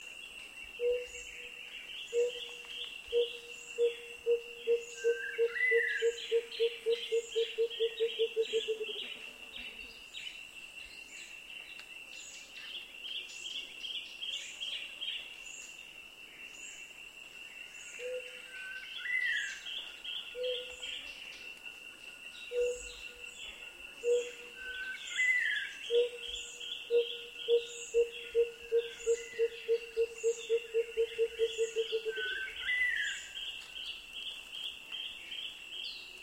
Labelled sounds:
Blue-headed Wood Dove (Turtur brehmeri)
- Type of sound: song
- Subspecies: infelix
- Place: Parc National de la Forêt de Taï, Ivory Coast
- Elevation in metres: 130
- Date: 2017-01-15 17:00